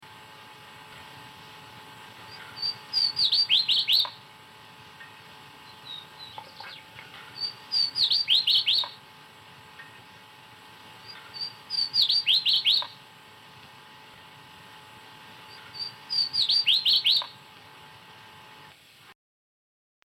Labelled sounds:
Chestnut-crowned Bush Warbler (Cettia major)
- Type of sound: song
- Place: Omei Shan, China